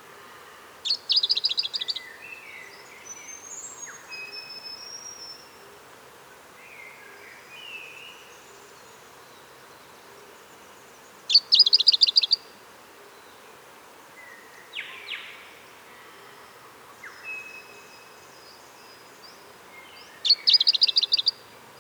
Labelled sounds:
Pink Robin (Petroica rodinogaster)
- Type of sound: song